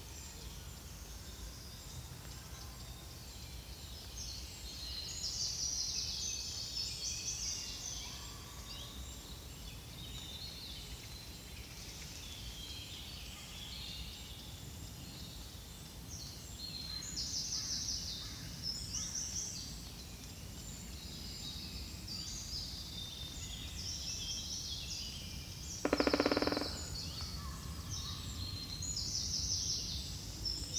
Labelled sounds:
Great Spotted Woodpecker (Dendrocopos major)
- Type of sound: drumming